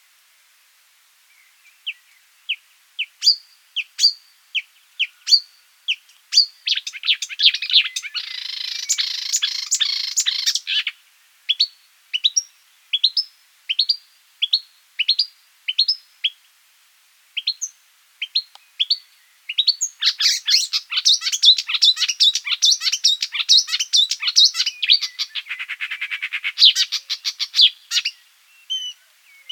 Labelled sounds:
Marsh Warbler (Acrocephalus palustris)
- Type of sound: song